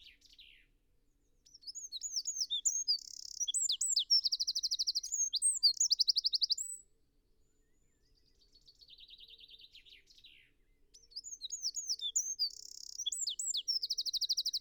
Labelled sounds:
Eurasian Wren (Troglodytes troglodytes)
- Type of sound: song